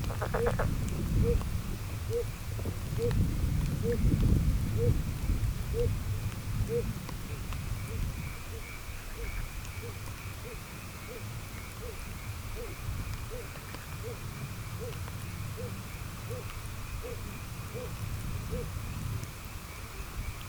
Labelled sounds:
Von Schrenck's Bittern (Ixobrychus eurhythmus)
- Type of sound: duet, song
- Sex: male
- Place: Khasanskiy rayon, Primorskiy kray, Russian Federation
- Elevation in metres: 130
- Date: 2015-05-27 23:30